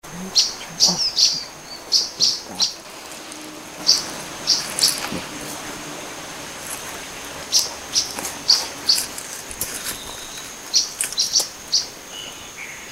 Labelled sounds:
Spotted Antbird (Hylophylax naevioides)
- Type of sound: call
- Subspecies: naevioides
- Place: Lago Bayano, Panama
- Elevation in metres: 50
- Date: 2009-01-20
- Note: Male and female seen here, plus human voices